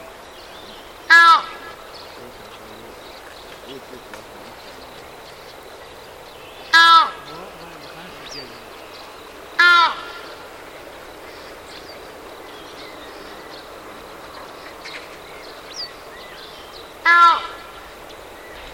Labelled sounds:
Crested Ibis (Nipponia nippon)
- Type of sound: call
- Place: Changqing nature reserve, Shaanxi, China
- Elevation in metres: 2000
- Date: 2015-05-25 07:30